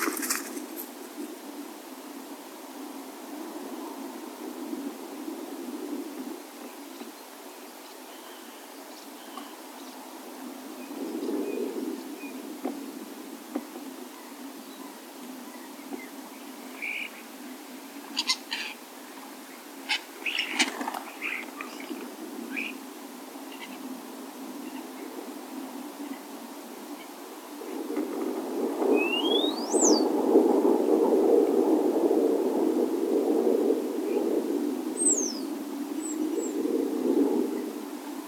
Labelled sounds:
Common Starling (Sturnus vulgaris)